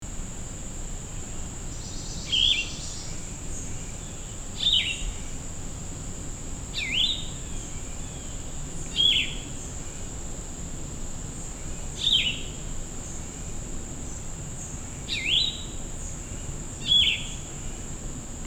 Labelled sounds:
Yellow-throated Vireo (Vireo flavifrons)
- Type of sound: song
- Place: Auburn, Lee County, Alabama, United States
- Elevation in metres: 190
- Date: 2014-09-06 08:30